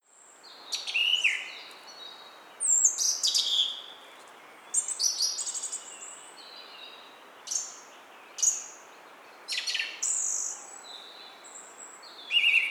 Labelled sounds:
Song Thrush (Turdus philomelos)
- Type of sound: song
- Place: Castillon-de-Larboust, Haute-Garonne, Occitanie, France
- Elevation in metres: 1300
- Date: 2020-03-27 19:40